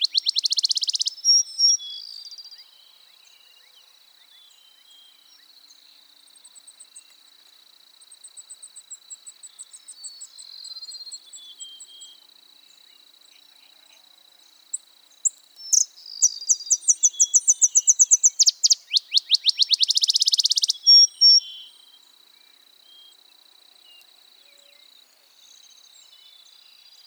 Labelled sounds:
Botteri's Sparrow (Peucaea botterii)
- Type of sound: song